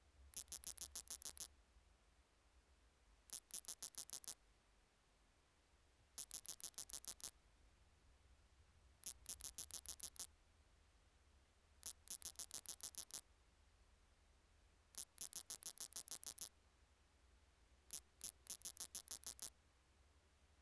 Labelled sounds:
Aegean Bright Bush-cricket (Poecilimon aegaeus)
- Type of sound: calling song
- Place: Andros, Greece
- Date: 2004-05-26 22:05